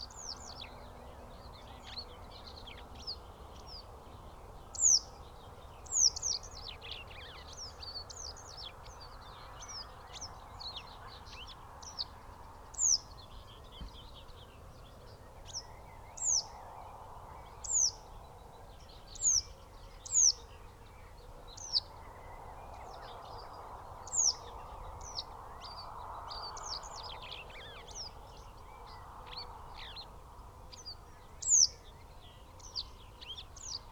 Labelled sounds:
Western Yellow Wagtail (Motacilla flava)